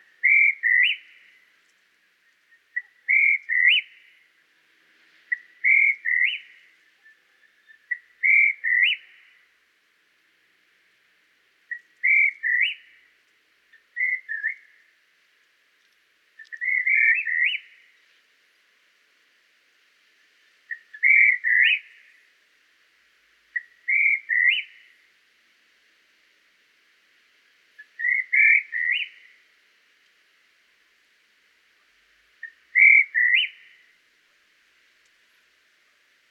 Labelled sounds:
Dusky Nightjar (Antrostomus saturatus)
- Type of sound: song